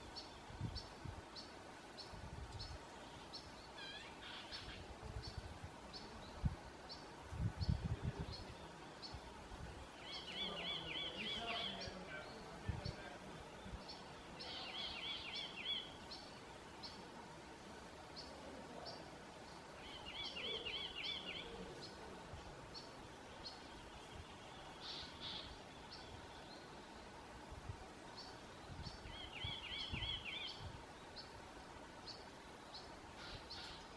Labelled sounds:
Algerian Nuthatch (Sitta ledanti)